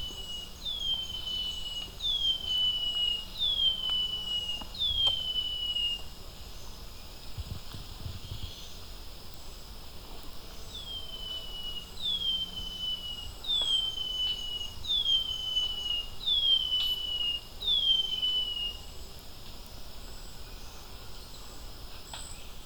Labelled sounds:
Brown-headed Greenlet (Hylophilus brunneiceps)
- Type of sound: song